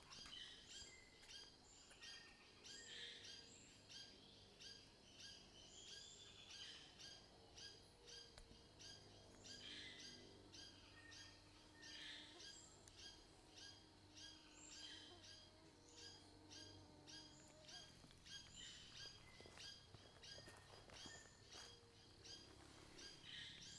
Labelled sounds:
Green Hermit (Phaethornis guy)
- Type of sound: call